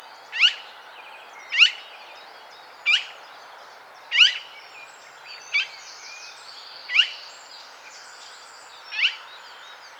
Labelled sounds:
Western Marsh Harrier (Circus aeruginosus)
- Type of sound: begging call, call
- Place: Alter Flugplatz in Frankfurt-Bonames (near Frankfurt am Main), Darmstadt, Hessen, Germany
- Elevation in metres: 100
- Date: 2020-04-13 07:30
- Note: nesting site; calls from female?